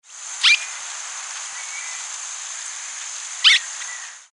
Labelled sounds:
Red-crested Cardinal (Paroaria coronata)
- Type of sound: song
- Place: Paraje Ecilda Paulier, San Jose, Uruguay
- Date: 2004-01-20